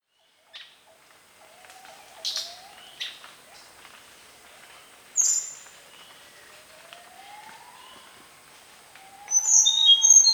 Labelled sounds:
Indochinese Blue Flycatcher (Cyornis sumatrensis)
- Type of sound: call, song
- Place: Tham Jia Substation, Khlong Saeng Wildlife Sanctuary, Suratthani Province, Thailand
- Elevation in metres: 140
- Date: 2016-04-07 08:00